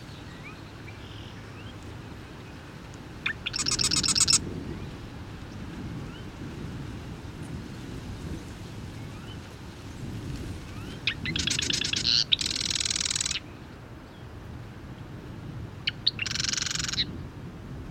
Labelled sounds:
Marsh Wren (Cistothorus palustris)
- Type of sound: song